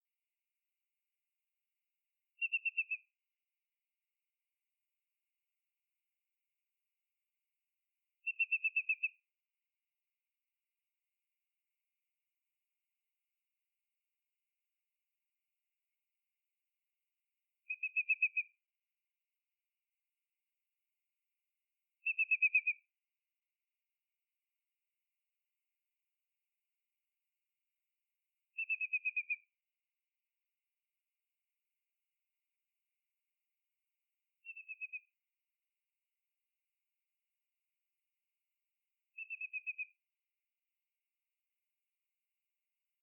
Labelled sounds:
Eurasian Whimbrel (Numenius phaeopus)
- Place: Ombrée d'Anjou, Maine-et-Loire, Pays de la Loire, France
- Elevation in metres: 60
- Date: 2019-08-16 02:30